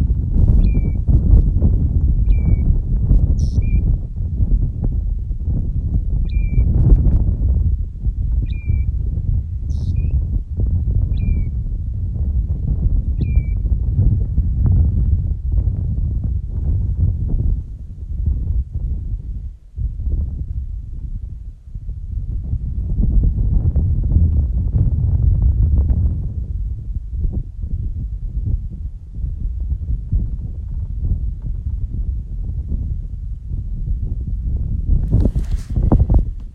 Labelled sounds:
Loggerhead Shrike (Lanius ludovicianus)
- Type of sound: call